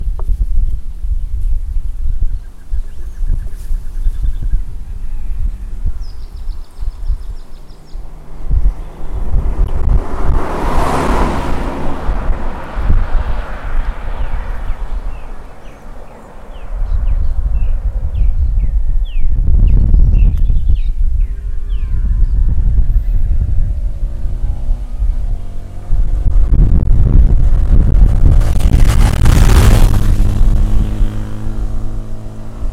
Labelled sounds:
Barred Antshrike (Thamnophilus doliatus)
- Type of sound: song
- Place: Riohacha, La Guajira, Colombia
- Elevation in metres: 100
- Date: 2016-07-03 15:30
- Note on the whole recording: deficient recording a single individual heard on dry forest. Recording distance was probably 40 meters